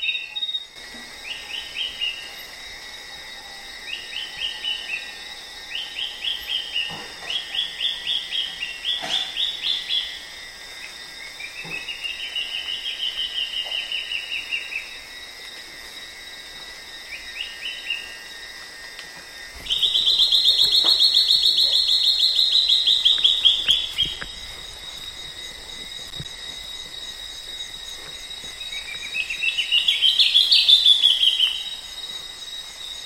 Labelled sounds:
Philippine Hawk-Cuckoo (Hierococcyx pectoralis)
- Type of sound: song